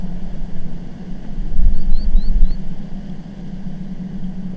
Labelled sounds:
Spotted Sandpiper (Actitis macularius)
- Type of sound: nocturnal flight call
- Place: Selwyn (near Harcourt), Peterborough County, Ontario, Canada
- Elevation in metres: 240
- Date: 2021-07-16 02:00